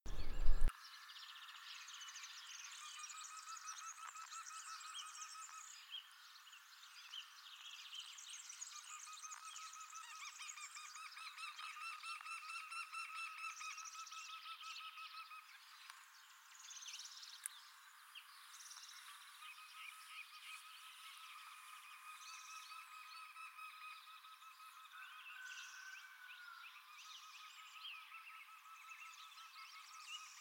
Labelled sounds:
Eurasian Wryneck (Jynx torquilla)
- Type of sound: begging call
- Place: Lenti, Lenti, Zala County, Hungary
- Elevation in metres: 160
- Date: 2015-04-12 09:00